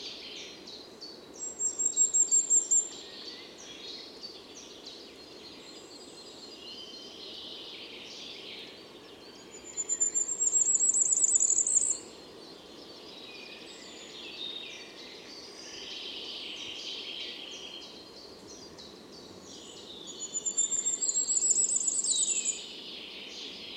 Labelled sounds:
Common Firecrest (Regulus ignicapilla)
- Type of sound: song
- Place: La Lucerne-d'Outremer, Manche, Normandie, France
- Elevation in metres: 100
- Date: 2022-04-20 17:30